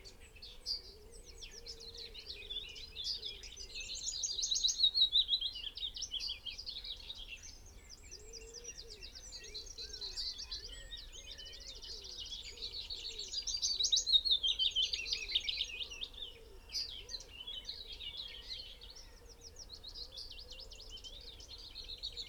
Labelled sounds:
Willow Warbler (Phylloscopus trochilus)
- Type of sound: song
- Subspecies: trochilus
- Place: Ryedale District, (near West Lutton), North Yorkshire, England, United Kingdom
- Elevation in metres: 90
- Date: 2019-05-05 06:46